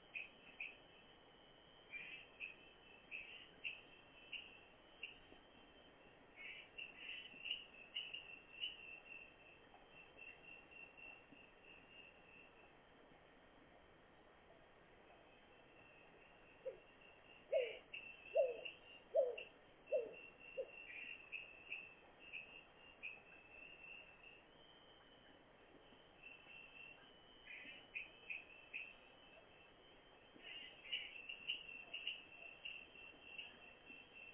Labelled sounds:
Mottled Owl (Strix virgata)
- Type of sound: song